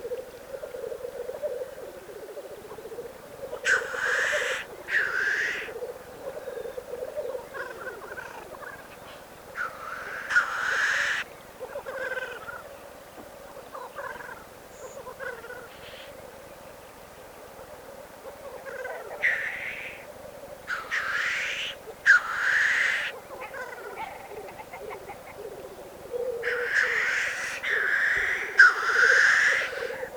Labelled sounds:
Black Grouse (Lyrurus tetrix)
- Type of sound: call, song
- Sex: male
- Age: adult
- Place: Llandegla, Denbighshire, Wales, United Kingdom
- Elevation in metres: 420
- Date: 2018-03-25 06:00
- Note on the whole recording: Recording of lek in full swing. Exact location not shown (it is tagged as the RSPB hide). 300Hz low cut filter accidently left on in the recorder. Whole recording amplified by 5dB in Audacity. Recorded with Olympus LS12 and Sennheiser ME66 on a perfectly clear morning. The lek was attended by 19 Blackcock. Grey hens were neither seen nor heard. Redwings can be heard passing over at 0:37 and 0:44 etc